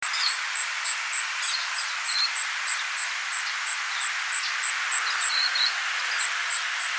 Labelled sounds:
Least Sandpiper (Calidris minutilla)
- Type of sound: call
- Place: Smith Bybee Wetlands, North Portland, Multnomah County, Oregon, United States
- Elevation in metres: 0
- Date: 2019-08-22 14:30